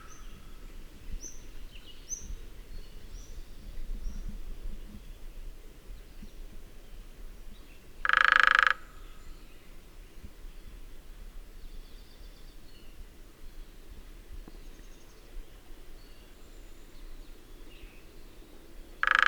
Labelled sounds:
Arizona Woodpecker (Leuconotopicus arizonae)
- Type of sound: drumming